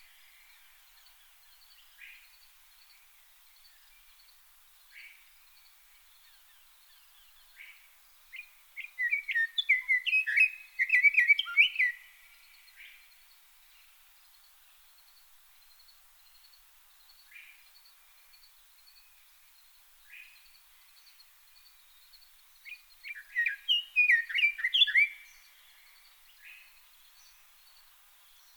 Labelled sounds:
Scott's Oriole (Icterus parisorum)
- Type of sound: song